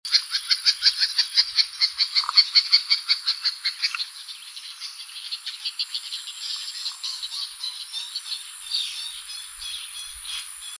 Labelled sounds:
Wattled Jacana (Jacana jacana)
- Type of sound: song
- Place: Gamboa, Colon province, Panama
- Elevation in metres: 100
- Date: 2001-05-23